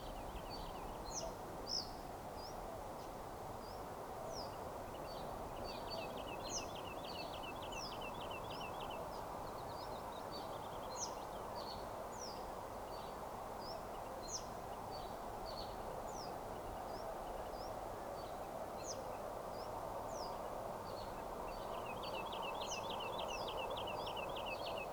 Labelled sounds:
Common Reed Bunting (Emberiza schoeniclus)
- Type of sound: song